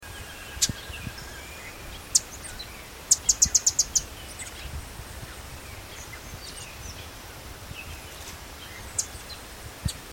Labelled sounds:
Golden-hooded Tanager (Stilpnia larvata)
- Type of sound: song
- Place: Burbayar Lodge, Nusagandi, Panama
- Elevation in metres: 380
- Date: 2008-02-23 07:30